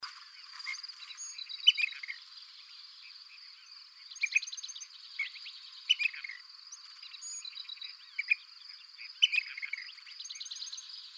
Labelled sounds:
Ash-throated Flycatcher (Myiarchus cinerascens)
- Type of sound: dawn song
- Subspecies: cinerascens
- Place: Portal, Arizona, United States
- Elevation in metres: 1400
- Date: 2011-06-30 04:58
- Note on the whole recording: 2nd recording of this individual this morning